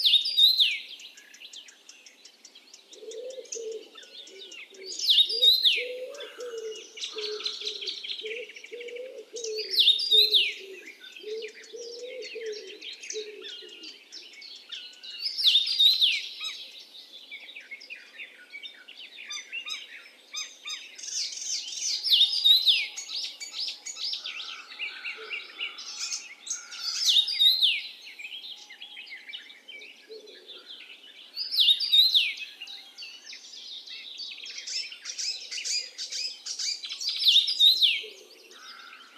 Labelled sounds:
Common Rosefinch (Carpodacus erythrinus)
- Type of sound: song